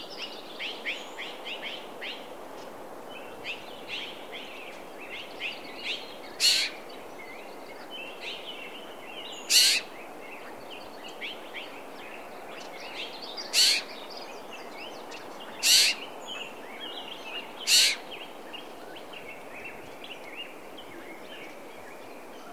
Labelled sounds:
Mexican Jay (Aphelocoma wollweberi)
- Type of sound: begging call